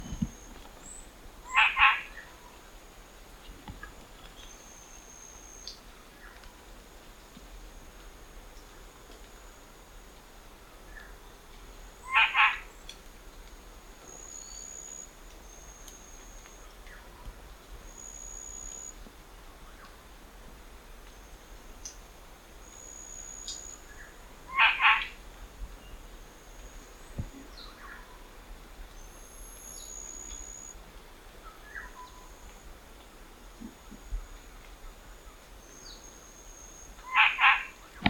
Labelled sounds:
Sulphur-bellied Tyrant-Manakin (Neopelma sulphureiventer)
- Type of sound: song
- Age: adult
- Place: Palestina, Baures, Itenez, Beni Department, Bolivia
- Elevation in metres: 170
- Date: 2020-11-03 14:44
- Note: unknown high frequency (7kHz) call on background